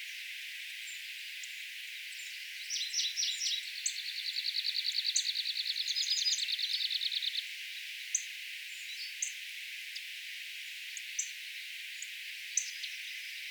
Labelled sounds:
Dusky Warbler (Phylloscopus fuscatus)
- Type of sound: song